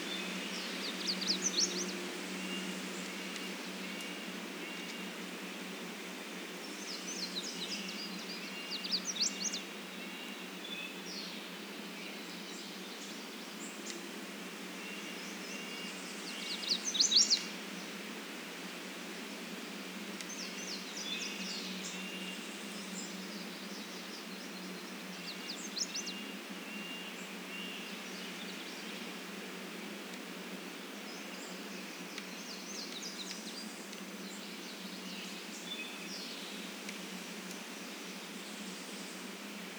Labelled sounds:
Chestnut-sided Warbler (Setophaga pensylvanica)
- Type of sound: song